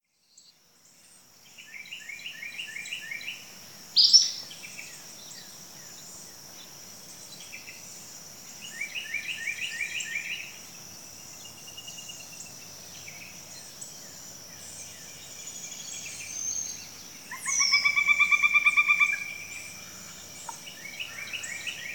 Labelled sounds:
Acadian Flycatcher (Empidonax virescens)
- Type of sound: call
- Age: adult
- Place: Skidaway Island, Chatham County, GA USA, United States
- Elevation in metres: 0
- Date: 2019-06-01 07:00
- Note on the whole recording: Clear sharp two-part call. A nice mix of other species found in the habitat of the subject